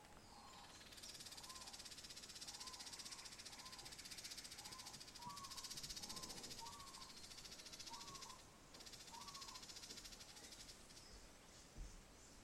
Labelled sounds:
Yellow-throated Scrubwren (Neosericornis citreogularis)
- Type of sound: alarm call
- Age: adult
- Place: Atherton Tablelands Birdwatchers' Cabin (near Wondecla), Tablelands Regional, Queensland, Australia
- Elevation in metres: 1000
- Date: 2020-03-01 07:00
- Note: No modification. The Yellow-throated Scrubwren was alarming at a Carpet Python